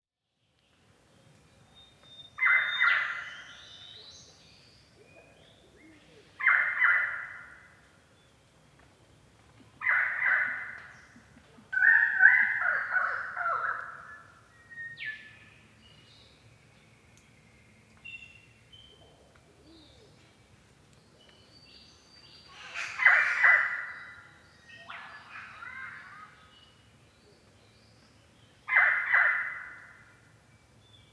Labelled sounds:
Pied Currawong (Strepera graculina)
- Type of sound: song
- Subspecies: robinsoni
- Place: Wooroonooran, Tablelands Regional, Queensland, Australia
- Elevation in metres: 750
- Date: 2018-08-25 08:00